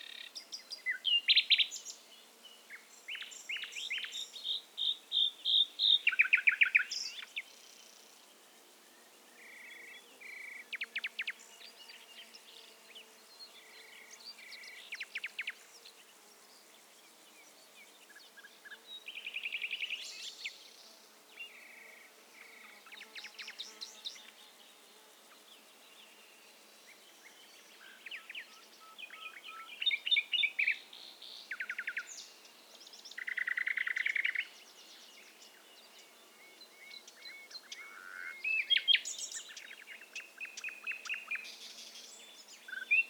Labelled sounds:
Common Nightingale (Luscinia megarhynchos)
- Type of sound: song